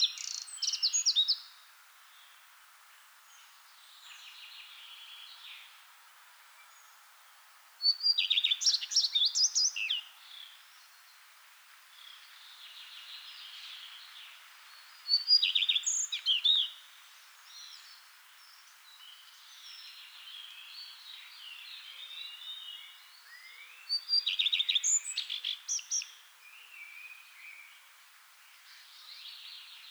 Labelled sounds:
Common Redstart (Phoenicurus phoenicurus)
- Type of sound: song